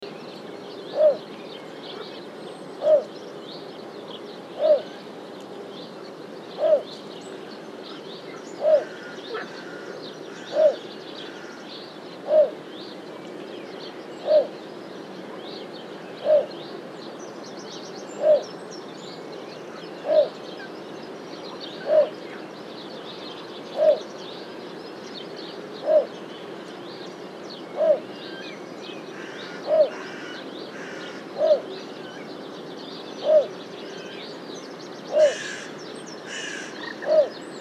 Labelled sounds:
Little Bittern (Ixobrychus minutus)
- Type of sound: song
- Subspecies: minutus
- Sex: male
- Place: Longjumeau, Essonne, Île-de-France, France
- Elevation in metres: 40
- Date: 2006-07-04 05:30
- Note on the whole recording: This male was 20 meters from me